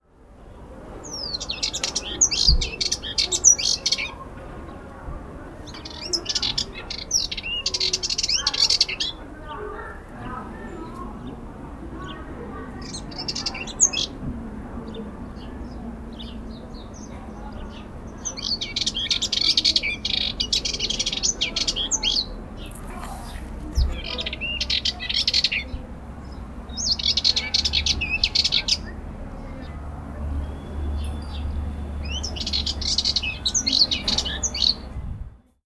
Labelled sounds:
Sardinian Warbler (Curruca melanocephala)
- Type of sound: song
- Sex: male
- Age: adult
- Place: Rossano (near Rossano Stazione), Provincia di Cosenza, Calabria, Italy
- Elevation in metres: 80
- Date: 2022-04-05 11:53
- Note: Song emitted by a bush in an urban context